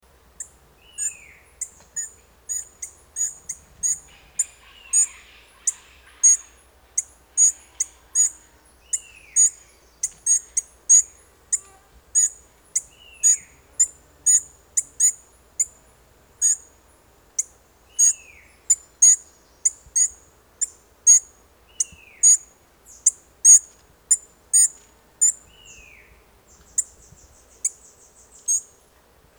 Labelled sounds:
Western Hemispingus (Hemispingus ochraceus)
- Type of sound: call
- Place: Bellavista, Pichincha, Ecuador
- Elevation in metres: 2200
- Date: 2010-07-02 10:00